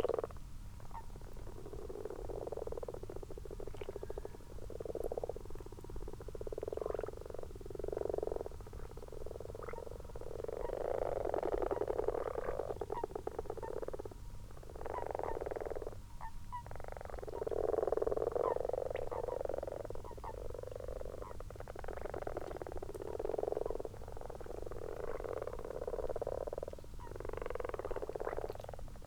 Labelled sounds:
Common Frog (Rana temporaria)
- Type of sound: advertisement call